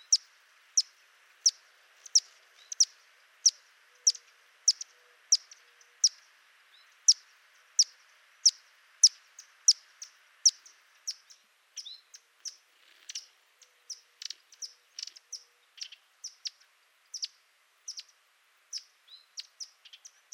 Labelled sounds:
Rivoli's Hummingbird (Eugenes fulgens)
- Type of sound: call